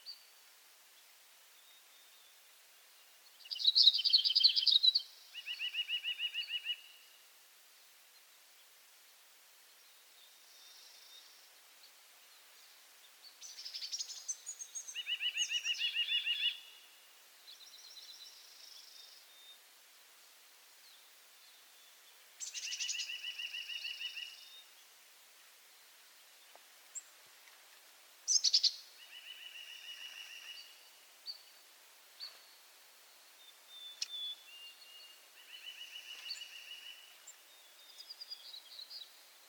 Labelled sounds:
Black-throated Grey Warbler (Setophaga nigrescens)
- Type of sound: song